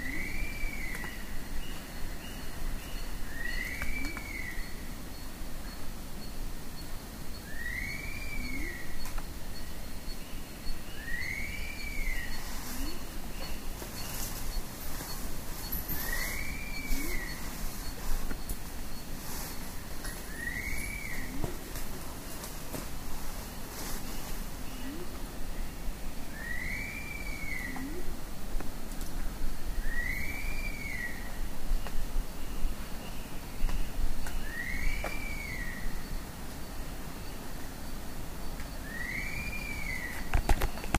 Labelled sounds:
Scaly-breasted Kingfisher (Actenoides princeps)
- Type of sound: song